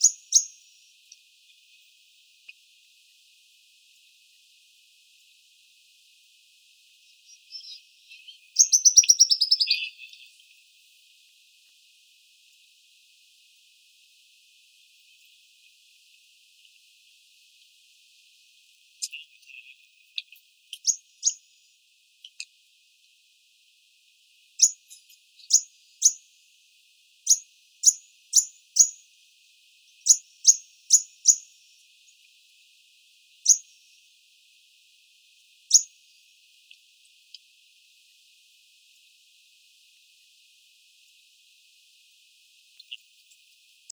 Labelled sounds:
Fork-tailed Sunbird (Aethopyga christinae)
- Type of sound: song